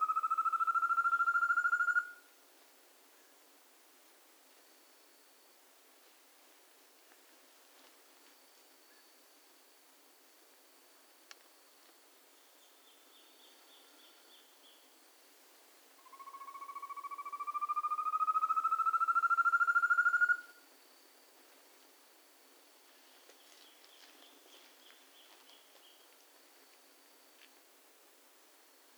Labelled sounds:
Rufous-tailed Antthrush (Chamaeza ruficauda)
- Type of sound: song